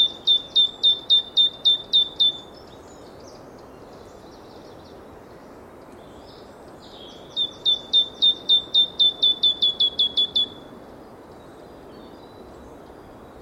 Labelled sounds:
Great Tit (Parus major)
- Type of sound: song